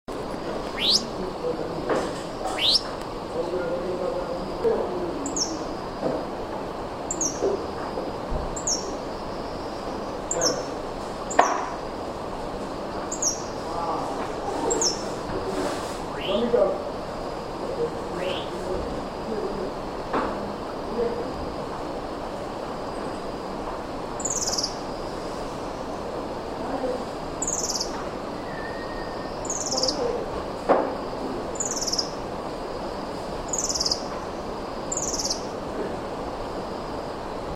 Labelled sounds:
Mountain Peltops (Peltops montanus)
- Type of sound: call
- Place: Southern Highlands Province, Papua New Guinea
- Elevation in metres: 2400
- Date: 2014-04-22 07:00
- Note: Two birds flycatching out of a forest tree by the kitchen at the Lodge, nice to get 3 call types with the typical dry trill that is characteristic of this species as a series at the end